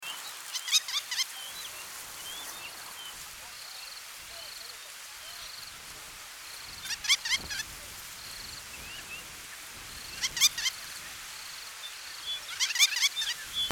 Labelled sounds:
African Wattled Lapwing (Vanellus senegallus)
- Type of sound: call
- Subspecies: lateralis
- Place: Kilombero, Morogoro Region, Tanzania
- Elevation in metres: 240
- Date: 2017-10-10 08:43